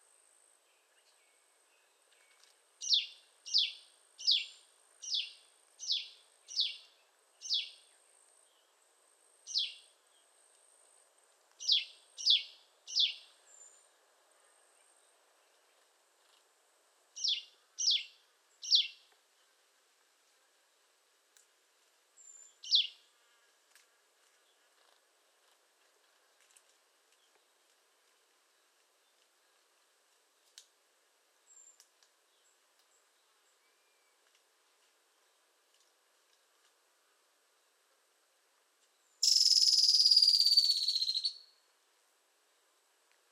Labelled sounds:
White-striped Woodcreeper (Lepidocolaptes leucogaster)
- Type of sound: song